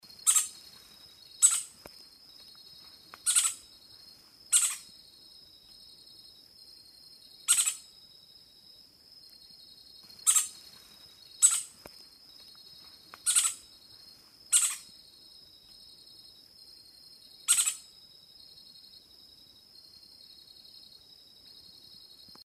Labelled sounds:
Crimson-crested Woodpecker (Campephilus melanoleucos)
- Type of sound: call
- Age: adult
- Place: Samaipata, Florida, Santa Cruz Department, Bolivia
- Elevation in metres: 1900
- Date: 2017-02-20 16:30